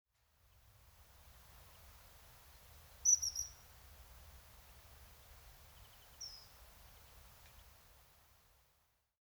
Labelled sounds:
Common Kingfisher (Alcedo atthis)
- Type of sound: flight call
- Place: Valle del Guadiato (near Obejo), Córdoba, Andalucía, Spain
- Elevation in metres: 400
- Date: 2021-08-25